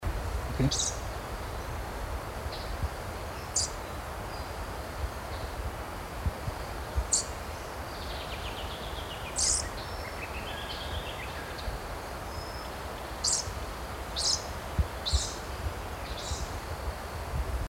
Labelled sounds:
Stella's Lorikeet (Charmosyna stellae)
- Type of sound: call
- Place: 'Warili Lodge' near Tari, Southern Highlands, Papua New Guinea
- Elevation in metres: 2000
- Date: 2006-12-24 17:20
- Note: Seen well. Ref.: NK (A 479-485)